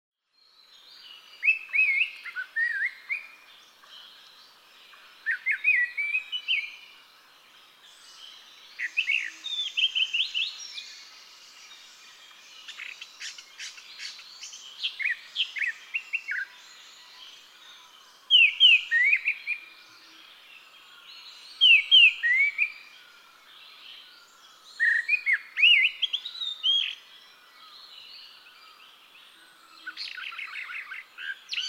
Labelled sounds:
Grey-winged Blackbird (Turdus boulboul)
- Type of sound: song
- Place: Sattal, Nainital, Uttarakhand, India
- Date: 2019-04-14 05:30